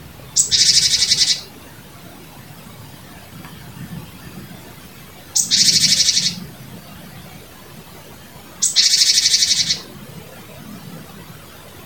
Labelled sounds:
Japanese Tit (Parus minor)
- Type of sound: call
- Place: 千灵山, Beijing, China
- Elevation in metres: 100
- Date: 2022-02-09 16:56